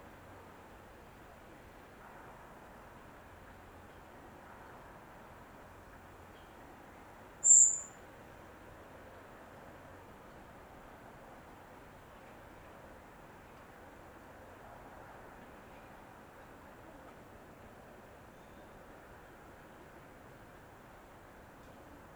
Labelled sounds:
Grey-backed Thrush (Turdus hortulorum)
- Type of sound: call